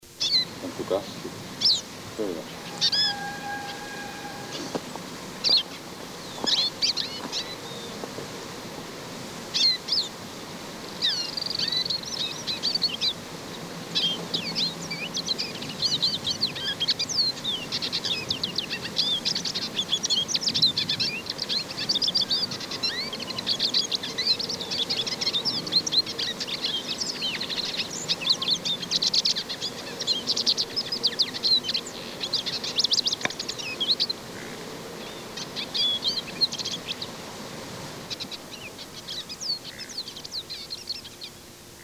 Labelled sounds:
Yellow-bellied Siskin (Spinus xanthogastrus)
- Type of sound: call, song
- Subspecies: stejnegeri
- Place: La Paz: Huni, La Paz Canyon, Bolivia
- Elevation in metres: 3900
- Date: 1984-01-14